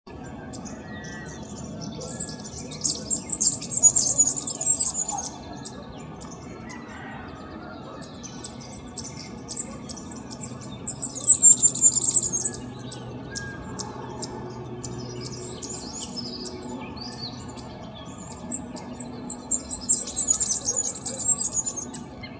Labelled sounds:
Masked Flowerpiercer (Diglossa cyanea)
- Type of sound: song
- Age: adult
- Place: Cajicá, Cajicá, Cundinamarca, Colombia
- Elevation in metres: 2600
- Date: 2020-02-07 07:00